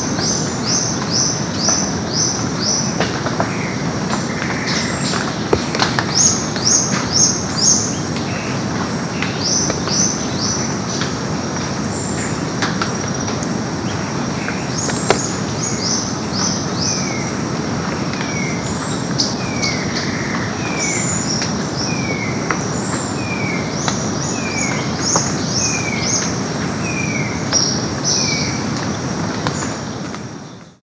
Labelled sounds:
Rufous-tailed Stipplethroat (Epinecrophylla erythrura)
- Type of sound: song